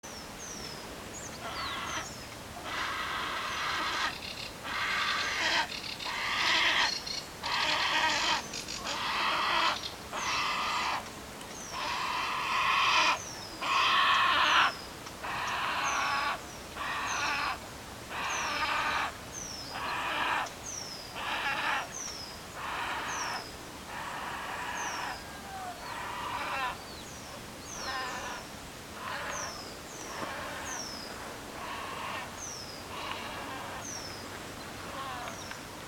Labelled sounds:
Grey Heron (Ardea cinerea)
- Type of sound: call
- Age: juvenile
- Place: Kozlovskiy rayon, Chuvashia, Russian Federation
- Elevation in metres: 50
- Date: 2015-07-18 07:30